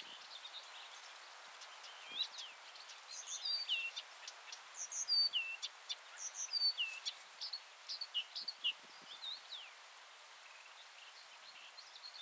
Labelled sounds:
Blyth's Reed Warbler (Acrocephalus dumetorum)
- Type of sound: song